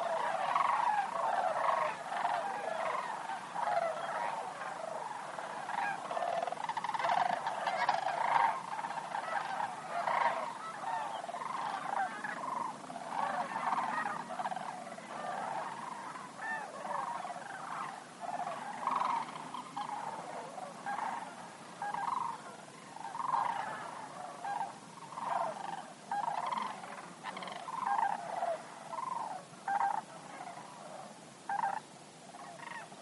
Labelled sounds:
Sandhill Crane (Antigone canadensis)
- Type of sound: call